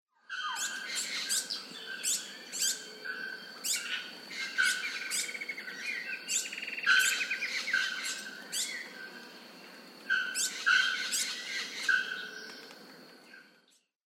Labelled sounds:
Green-headed Tanager (Tangara seledon)
- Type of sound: song
- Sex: female, male
- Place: Microregion of Caraguatatuba, São Paulo, Brazil
- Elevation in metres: 50
- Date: 2011-08-12 11:30